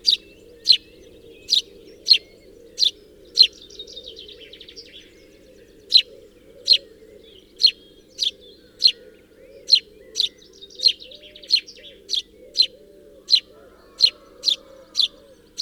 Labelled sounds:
House Sparrow (Passer domesticus)
- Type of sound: call